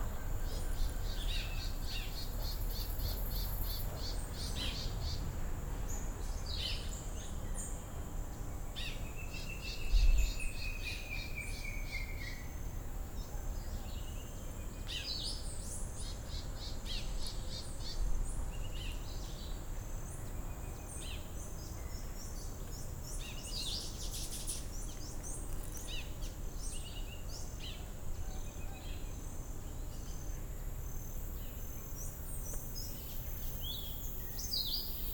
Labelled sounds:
Lesser Greenlet (Pachysylvia decurtata)
- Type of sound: call, song
- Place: Pipeline Road, Soberania National Park, Panama
- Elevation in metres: 70
- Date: 2017-03-21 08:35